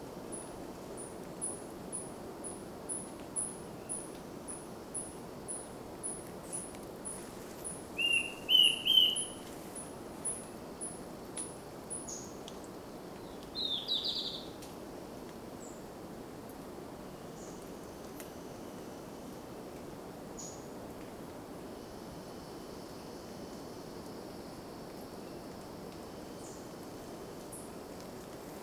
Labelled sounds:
Cundinamarca Antpitta (Grallaria kaestneri)
- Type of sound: song